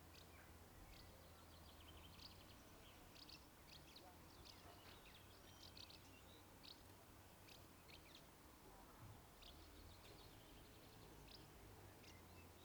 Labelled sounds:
Common House Martin (Delichon urbicum)
- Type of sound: begging call, call, hatchling or nestling
- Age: adult, nestling
- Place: Villa Reatina, Rieti, Provincia di Rieti, Lazio, Italy
- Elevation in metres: 420
- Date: 2020-04-27 20:00
- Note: Some adults feeding nestlings